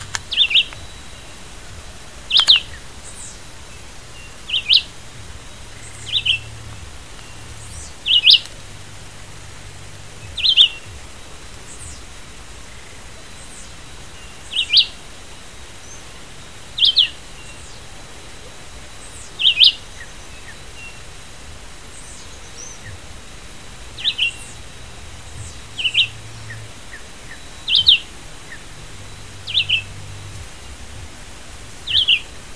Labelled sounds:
Chivi Vireo (Vireo chivi)
- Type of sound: song
- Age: adult
- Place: União dos Palmares, Alagoas, Brazil
- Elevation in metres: 200
- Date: 2022-01-25 09:00